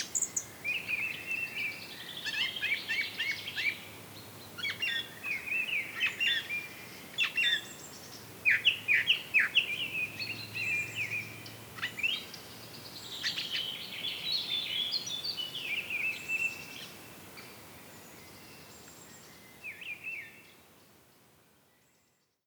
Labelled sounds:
Song Thrush (Turdus philomelos)
- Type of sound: song